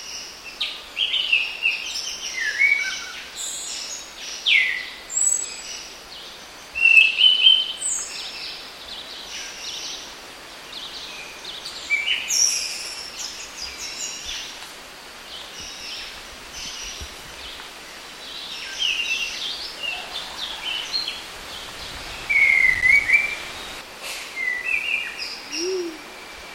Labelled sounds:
Orange-sided Thrush (Geokichla peronii)
- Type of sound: song
- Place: Damar Island, Southwest Maluku, Indonesia
- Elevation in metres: 320
- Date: 2014-10-16 13:00